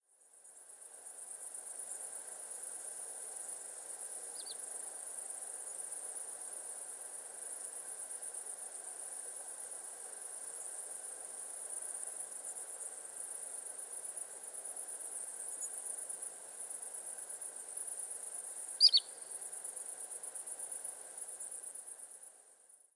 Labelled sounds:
Wood Sandpiper (Tringa glareola)
- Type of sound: call, nocturnal flight call
- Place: Landsort, Nynäshamn Municipality, Stockholms län, Sweden
- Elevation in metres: 10
- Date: 2021-08-11 01:00